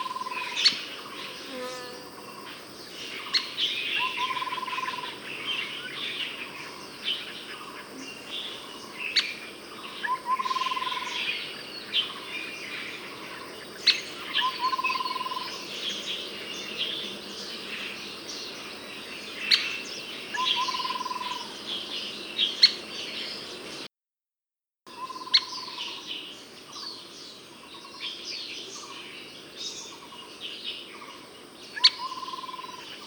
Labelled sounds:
Grey-capped Pygmy Woodpecker (Yungipicus canicapillus)
- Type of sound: call
- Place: Jiji Township, Taiwan
- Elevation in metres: 260
- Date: 2020-10-23 08:00